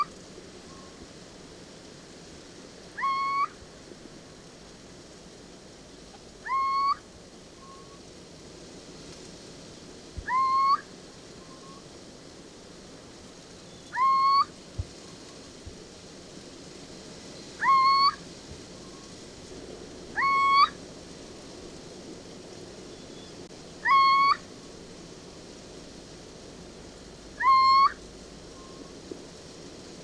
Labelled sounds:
Little Owl (Athene noctua)
- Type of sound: song
- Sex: male
- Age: adult
- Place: Brunet, Alpes-de-Haute-Provence, Provence-Alpes-Côte d'Azur, France
- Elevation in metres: 650
- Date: 2021-03-22 21:24